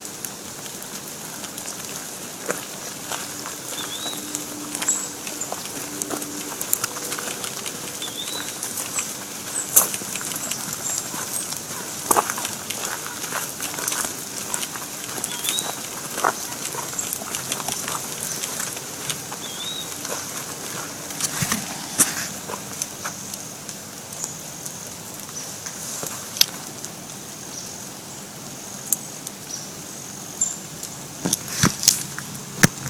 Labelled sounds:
Eastern Wood Pewee (Contopus virens)
- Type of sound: call
- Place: Tallahassee, Leon, Florida, United States
- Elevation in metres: 50
- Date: 2013-09-23 08:30